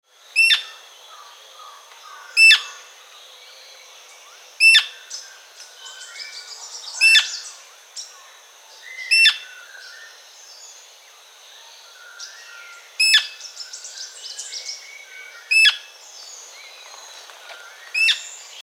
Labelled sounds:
Northern Royal Flycatcher (Onychorhynchus mexicanus)
- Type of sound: Call
- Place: Santa Rosa National Park, Costa Rica
- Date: 2006-05-03
- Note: Female call at nest